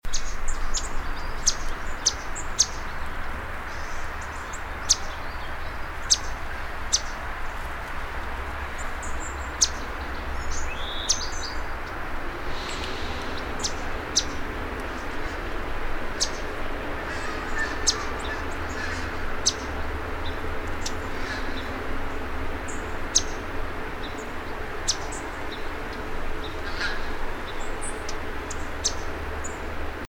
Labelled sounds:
American Yellow Warbler (Setophaga aestiva)
- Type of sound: call, flight call
- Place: Swan Lake, Victoria, Vancouver Island, BC, Canada
- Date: 2012-08-29 07:16